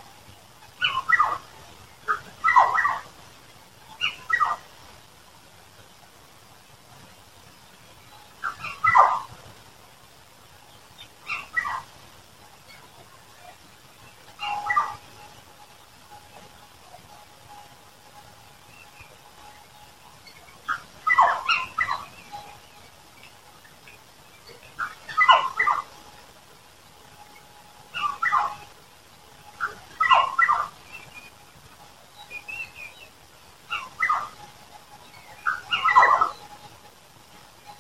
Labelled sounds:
Eurasian Jay (Garrulus glandarius)